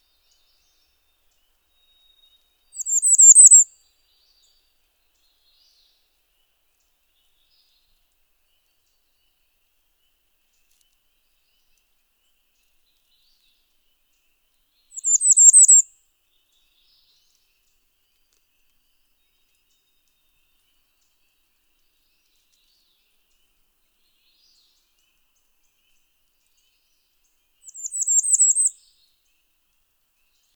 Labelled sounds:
Bay-breasted Warbler (Setophaga castanea)
- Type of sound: song